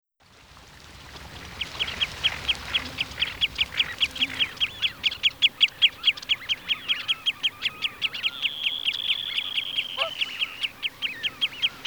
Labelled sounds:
Common Redshank (Tringa totanus)
- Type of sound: alarm call
- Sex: female
- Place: Northeast, Iceland
- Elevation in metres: 280
- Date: 1996-06-09